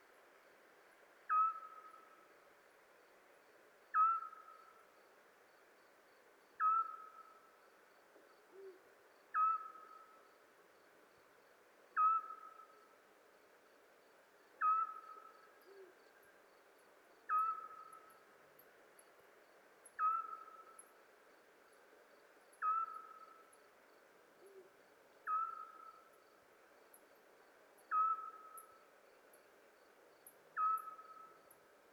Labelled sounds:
Eurasian Scops Owl (Otus scops)
- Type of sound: song